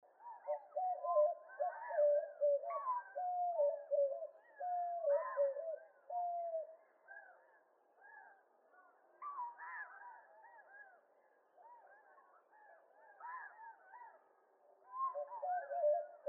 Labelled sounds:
White-winged Dove (Zenaida asiatica)
- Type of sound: song
- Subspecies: mearnsi
- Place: Alamos, Sonora, Mexico
- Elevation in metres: 300
- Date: 2018-05-14 11:43